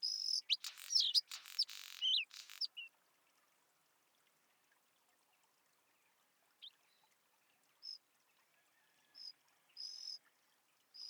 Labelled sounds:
Bluethroat (Luscinia svecica)
- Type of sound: song